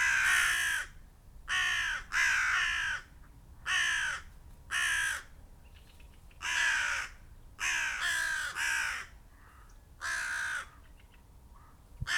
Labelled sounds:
Carrion Crow (Corvus corone)